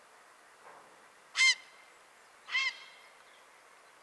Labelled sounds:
Grey Heron (Ardea cinerea)
- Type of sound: flight call
- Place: Observatoire pincipal du Banc des Oiseaux (near Merville-Franceville-Plage), Calvados, Normandie, France
- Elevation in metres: 10
- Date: 2023-09-13 06:57